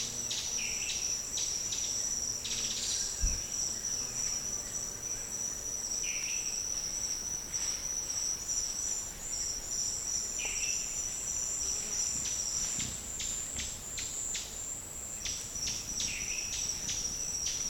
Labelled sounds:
Fiery Topaz (Topaza pyra)